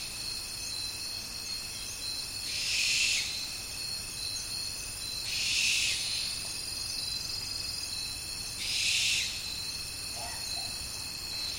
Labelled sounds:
Sulawesi Masked Owl (Tyto rosenbergii)
- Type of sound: call